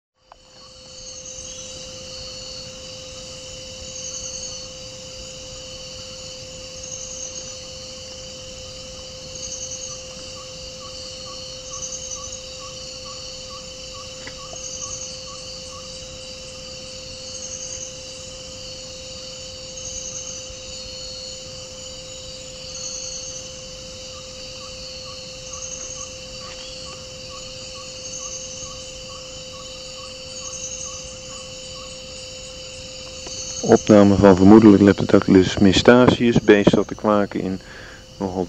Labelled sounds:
Leptodactylus mystaceus
- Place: Los Rios, Montalvo, Ecuador
- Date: 1983-04-25 20:11
- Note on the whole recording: ID by Hoogmoed: Leptodactylus mystaceus?